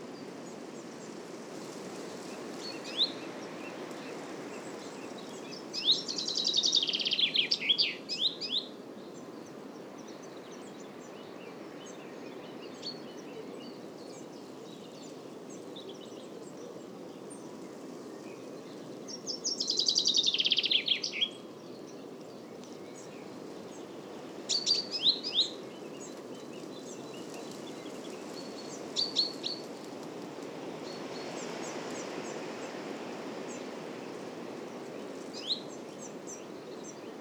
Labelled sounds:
Common Chaffinch (Fringilla coelebs)
- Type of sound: song